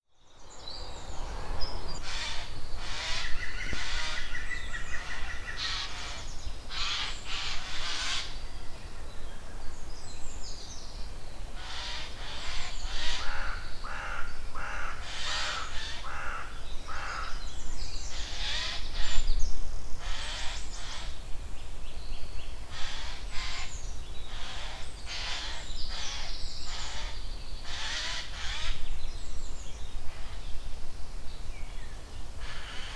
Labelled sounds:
Eurasian Jay (Garrulus glandarius)
- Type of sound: alarm call
- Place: San Marco dei Cavoti, Provincia di Benevento, Campania, Italy
- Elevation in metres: 700
- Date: 2016-04-30 07:00